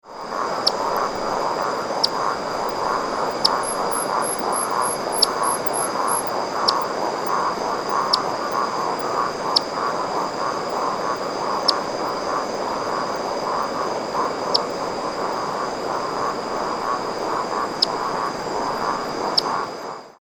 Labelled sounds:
Ladder-tailed Nightjar (Hydropsalis climacocerca)
- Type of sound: song?
- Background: Hyla boans (frog)
- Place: Papaïchton, Abattis Kottica, French Guiana
- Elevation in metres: 50
- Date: 2011-09-14